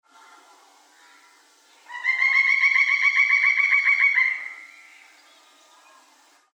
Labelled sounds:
Pileated Woodpecker (Dryocopus pileatus)
- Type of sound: call
- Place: Réserve nationale de faune du cap Tourmente, La Côte-de-Beaupré, Québec, Canada
- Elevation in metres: 0
- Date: 2012-04-07 10:22
- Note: One female calling while foraging low in an agricultural area with scattered trees